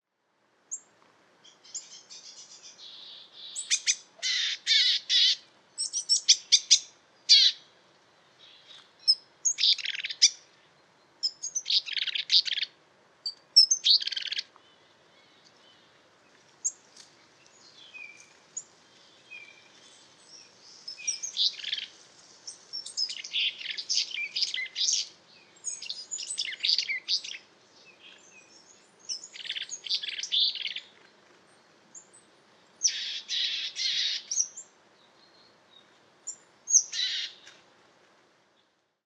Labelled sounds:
Willow Tit (Poecile montanus)
- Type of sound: call
- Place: Kåddis, Umeå, Västerbottens län, Sweden
- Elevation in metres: 60
- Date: 2023-07-20 06:00